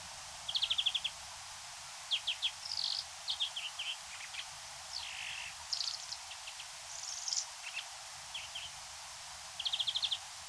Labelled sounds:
European Greenfinch (Chloris chloris)